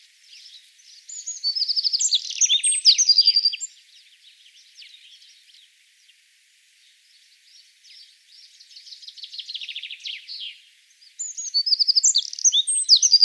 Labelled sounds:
Eurasian Wren (Troglodytes troglodytes)
- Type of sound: song
- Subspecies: troglodytes
- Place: Nienburg (near Bücken), Lower Saxony, Germany
- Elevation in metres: 20
- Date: 2013-05-19 14:33